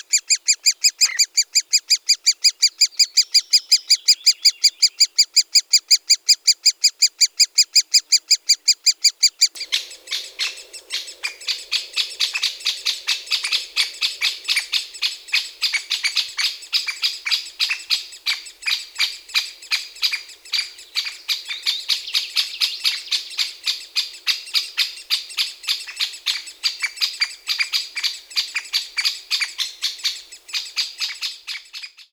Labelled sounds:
Great Spotted Woodpecker (Dendrocopos major)